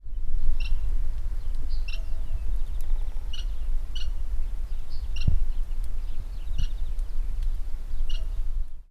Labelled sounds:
Water Rail (Rallus aquaticus)
- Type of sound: call
- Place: Gmina Śmigiel, kościański, wielkopolskie, Poland
- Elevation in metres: 80
- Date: 2018-03-11 17:00